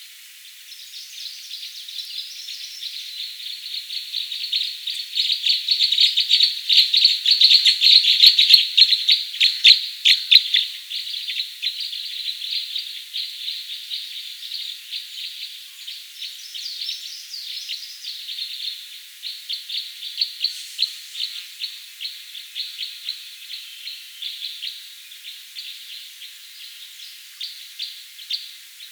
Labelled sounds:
Red Crossbill (Loxia curvirostra)
- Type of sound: call
- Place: Baikal Ringing Station, Tankhoy, Irkutsk, Russian Federation
- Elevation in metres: 440
- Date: 2018-06-08 09:24